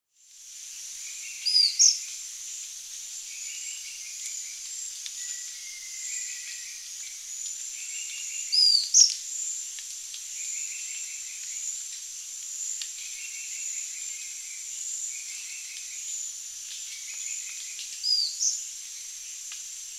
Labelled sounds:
Ruddy-tailed Flycatcher (Terenotriccus erythrurus)
- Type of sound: song
- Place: Carajás, Aguas Claras area, Pará, Brazil
- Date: 2005-01-20 10:30
- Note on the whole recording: ID certainty 100%. (Archiv. tape 356 side B track 27 seq. B)